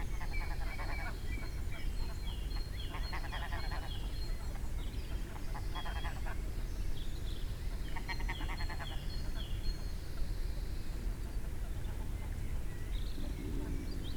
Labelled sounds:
Greylag Goose (Anser anser)
- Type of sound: call